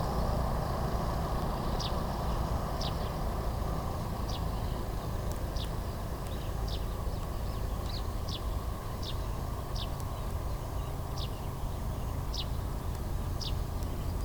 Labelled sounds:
Plain-backed Sparrow (Passer flaveolus)
- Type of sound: call
- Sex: male
- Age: adult
- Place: Ang Trapeang Thmaw, Cambodia
- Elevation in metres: 20
- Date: 2023-02-17 15:30
- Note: Loud chirps typical of a sparrow, this species seems to be becoming more numerous these days